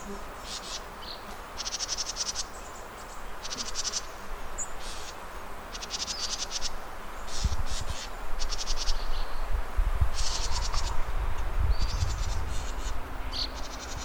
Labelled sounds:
House Wren (Troglodytes aedon)
- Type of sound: call